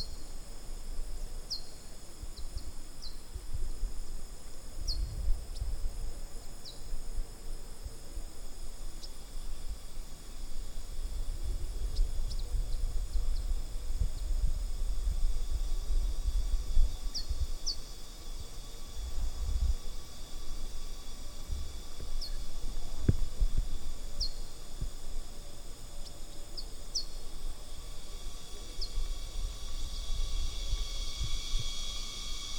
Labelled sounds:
Olive-backed Sunbird (Cinnyris jugularis)
- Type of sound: call